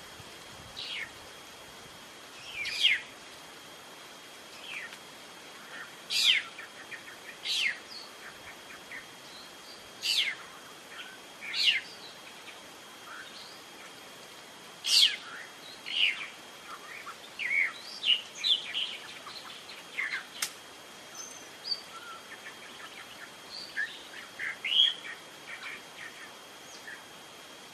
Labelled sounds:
Long-tailed Mockingbird (Mimus longicaudatus)